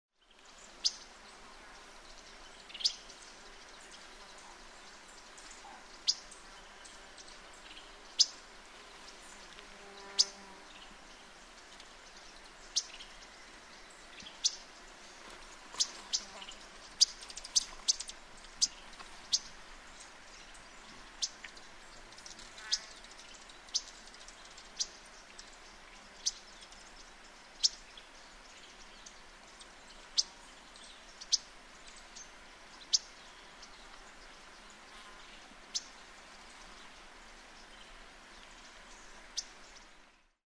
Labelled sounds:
Audubon's Warbler (Setophaga auduboni)
- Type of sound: call
- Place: Vega del Volcan, San Marcos, Guatemala
- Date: 2024-02-14 16:00